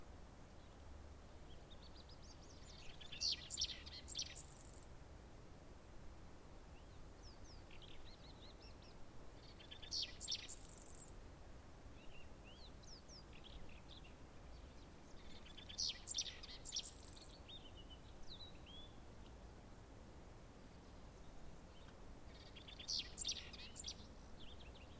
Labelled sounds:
Lark-like Bunting (Emberiza impetuani)
- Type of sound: song
- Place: Augrabies Falls National Park, Northern Cape, South Africa
- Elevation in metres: 550
- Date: 2014-08-21 11:30